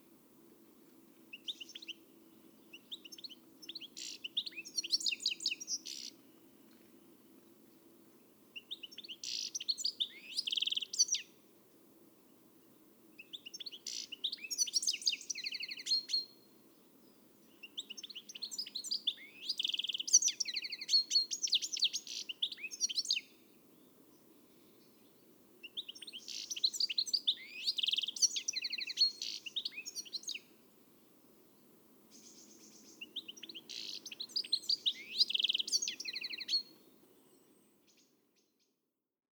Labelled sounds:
European Goldfinch (Carduelis carduelis)
- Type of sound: song